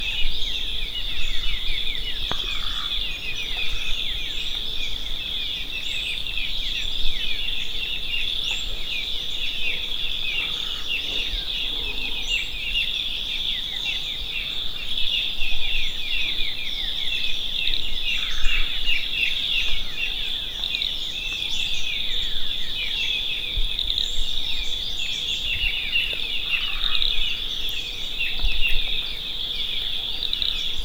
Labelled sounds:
Bougainville White-eye (Zosterops hamlini)
- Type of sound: call
- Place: Mt. Balbi, Autonomous Region of Bougainville, Papua New Guinea
- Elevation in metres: 1992
- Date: 2022-11-07 07:03